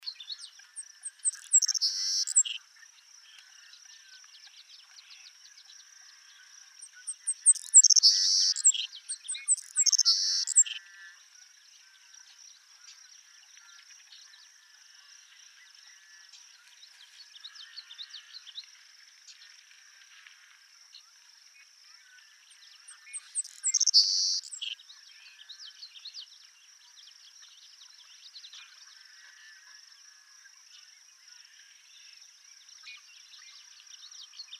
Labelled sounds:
Savannah Sparrow (Passerculus sandwichensis)
- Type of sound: song
- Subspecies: nevadensis
- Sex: male
- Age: adult
- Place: Ruby Lake National Wildlife Refuge, Elko County, Nevada, United States
- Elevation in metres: 1800
- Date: 2018-06-10 09:17
- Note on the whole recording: individual no 4 recorded on this date (of five plus); singing from a refuge signpost